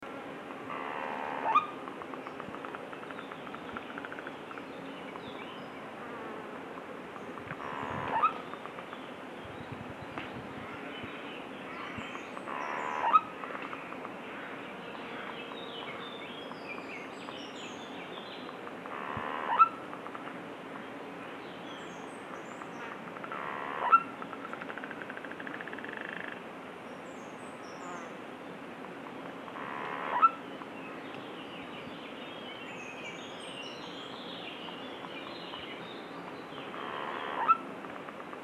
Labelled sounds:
Pemba Green Pigeon (Treron pembaensis)
- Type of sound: song
- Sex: male
- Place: Ngezi Forest, Pemba, Tanzania
- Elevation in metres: 30
- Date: 2017-10-19 15:39